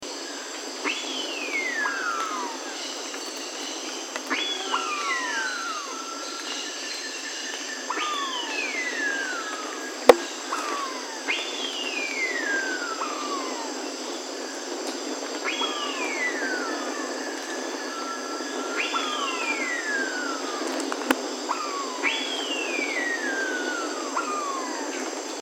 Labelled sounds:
Wattled Curassow (Crax globulosa)
- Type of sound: call, song
- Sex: female, male
- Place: Carauari, State of Amazonas, Brazil
- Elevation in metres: 100
- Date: 2014-09-23 08:00